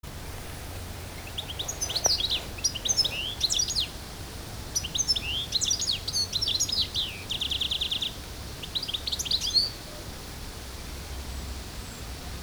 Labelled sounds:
European Goldfinch (Carduelis carduelis)
- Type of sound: call, song
- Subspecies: volgensis
- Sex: male
- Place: Batyrevskiy rayon, Chuvash Republic, Russian Federation
- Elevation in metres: 150
- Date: 2014-07-22 07:00